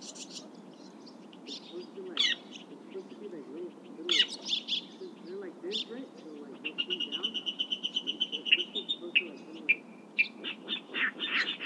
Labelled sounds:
Virginia Rail (Rallus limicola)